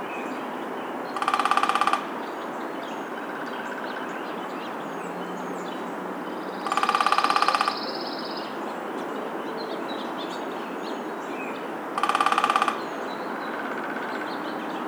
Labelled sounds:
Red-bellied Woodpecker (Melanerpes carolinus)
- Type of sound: drumming
- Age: adult
- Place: Chapel Hill, Orange County, North Carolina, United States
- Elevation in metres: 110
- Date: 2024-02-09 08:30
- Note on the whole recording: one drumming close, one drumming distant later in recording